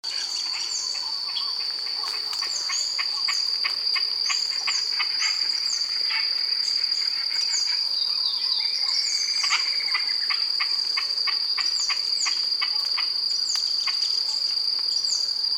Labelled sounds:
Henna-capped Foliage-gleaner (Clibanornis rectirostris)
- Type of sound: song
- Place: Pirapora, MG. Córrego dos Ovos, Brazil
- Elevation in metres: 500
- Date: 2002-02-12 07:02
- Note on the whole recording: Gallery forest in caatinga. Natural song of birds in vegetation along stream